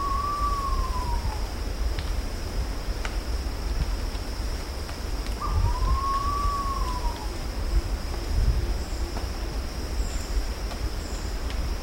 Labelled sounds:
Pheasant Pigeon (Otidiphaps nobilis)
- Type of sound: song